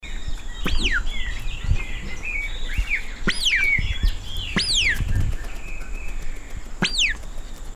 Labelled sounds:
Bare-faced Curassow (Crax fasciolata)
- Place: Emas National Park, Goias state, Brazil
- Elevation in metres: 790
- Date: 2009-05-05 15:40